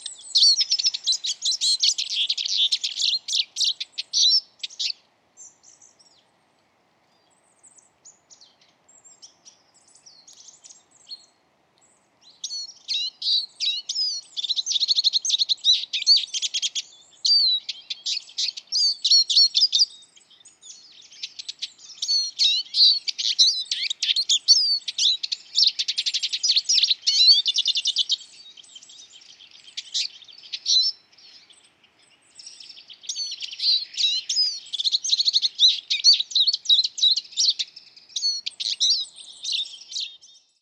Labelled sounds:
Eurasian Siskin (Spinus spinus)
- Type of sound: song